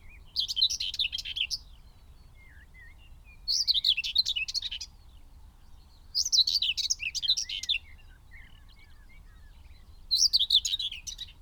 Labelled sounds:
Common Whitethroat (Curruca communis)
- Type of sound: song